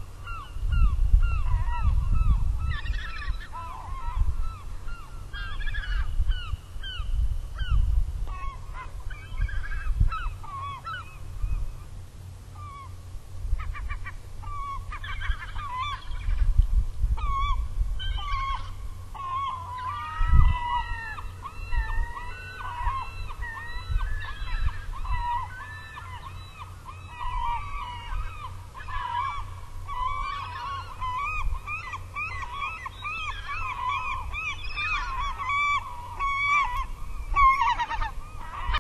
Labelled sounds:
Glaucous-winged Gull (Larus glaucescens)
- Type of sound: call